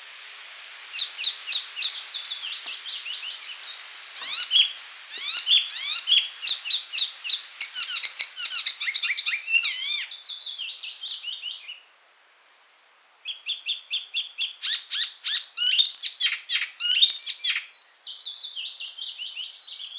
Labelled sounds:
Icterine Warbler (Hippolais icterina)